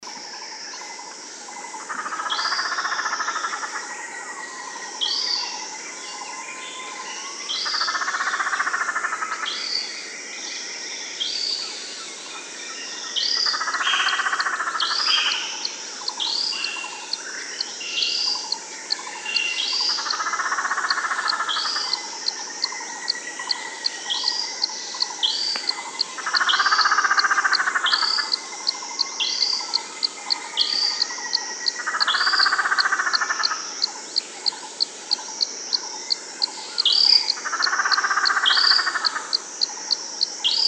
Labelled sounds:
Germain's Peacock-Pheasant (Polyplectron germaini)
- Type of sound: call
- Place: Cát Tiên National Park, Tân Phú, Dong Nai, Vietnam
- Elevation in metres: 140
- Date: 2014-03-15 07:01